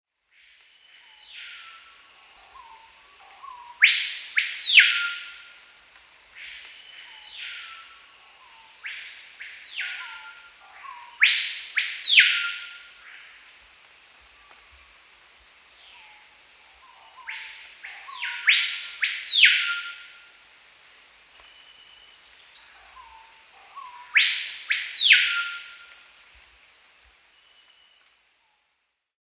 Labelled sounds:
Screaming Piha (Lipaugus vociferans)
- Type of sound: song
- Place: Sabalillo, Loreto, Peru
- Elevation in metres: 100